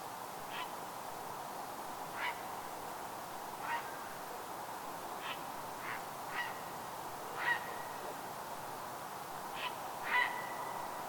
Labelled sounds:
Purple Heron (Ardea purpurea)
- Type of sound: call, nocturnal flight call
- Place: Kalmthout, Antwerpen, Vlaanderen, Belgium
- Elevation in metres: 20
- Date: 2019-09-09 00:00
- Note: 4 calls belonging to purple heron in my opinion and the rest are probably grey heron